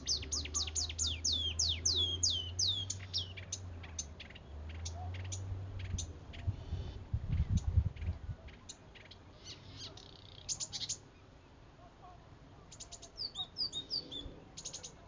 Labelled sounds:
Marsh Warbler (Acrocephalus palustris)